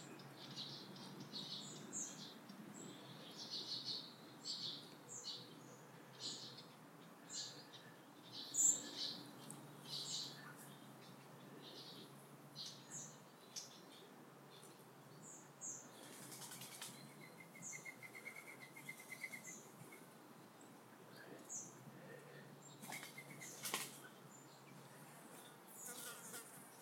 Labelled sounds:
Spotted Flycatcher (Muscicapa striata)
- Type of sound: call